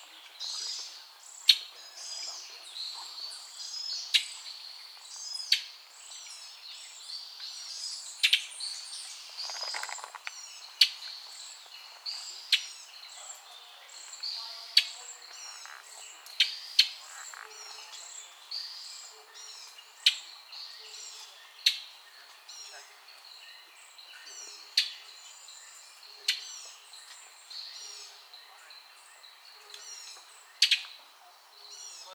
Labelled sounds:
Long-billed Bernieria (Bernieria madagascariensis)
- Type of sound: call